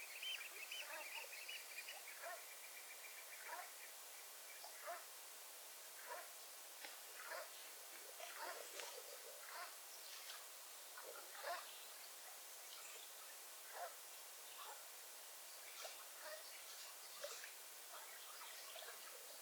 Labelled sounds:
Brant Goose (Branta bernicla)
- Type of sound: alarm call